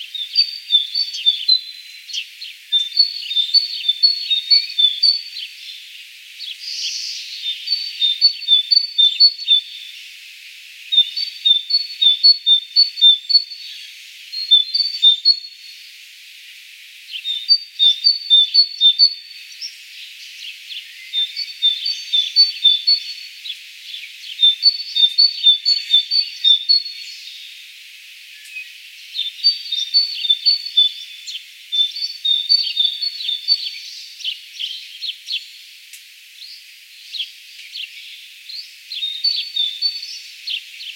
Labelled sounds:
Great Tit (Parus major)
- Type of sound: song